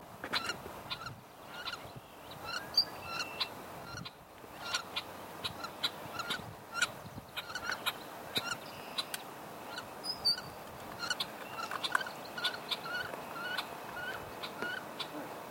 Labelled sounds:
Wood Duck (Aix sponsa)
- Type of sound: call
- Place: Selwyn (near Harcourt), Peterborough County, Ontario, Canada
- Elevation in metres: 260
- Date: 2015-07-11 08:00
- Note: Calling when family was flushed from sides of Lakefield Sewage lagon